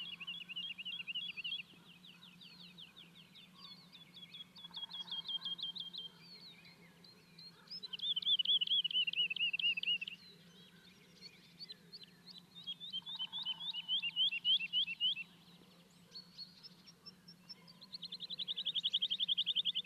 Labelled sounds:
Woodlark (Lullula arborea)
- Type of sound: song